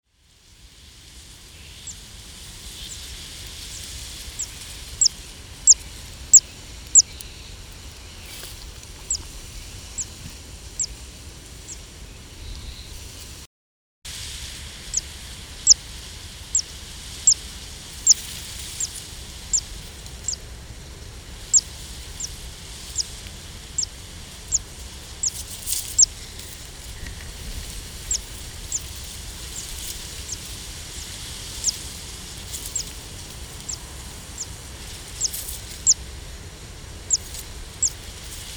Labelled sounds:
Zitting Cisticola (Cisticola juncidis)
- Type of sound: song
- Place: Grenensøen, Skagen, Frederikshavn Municipality, North Denmark Region, Denmark
- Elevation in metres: 0
- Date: 2023-07-21 09:30
- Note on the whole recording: A rare visitor to Denmark, the 6th record on its second day. Recorded through heavy wind and North Sea breaking waves